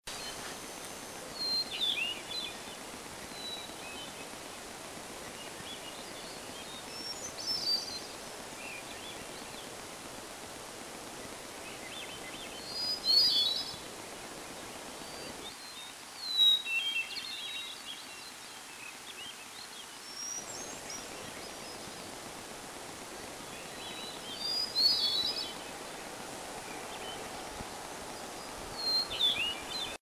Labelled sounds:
Hermit Thrush (Catharus guttatus)
- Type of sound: song
- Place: Denali Wilderness Within Denali National Park (near Healy), Denali, Alaska, United States
- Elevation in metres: 600
- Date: 2012-09-14 13:00
- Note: In the forest